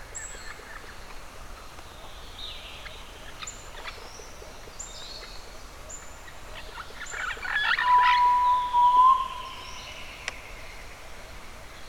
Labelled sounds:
Red-legged Tinamou (Crypturellus erythropus)
- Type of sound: song